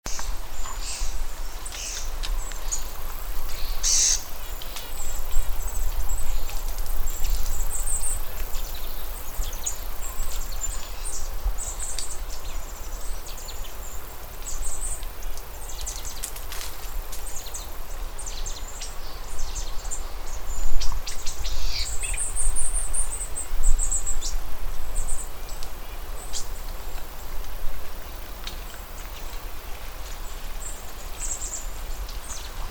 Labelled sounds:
Bewick's Wren (Thryomanes bewickii)
- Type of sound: call, song
- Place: Rocky Point Bird Observatory, Metchosin, Vancouver Island, BC, Canada
- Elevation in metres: 10
- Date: 2012-08-20 11:00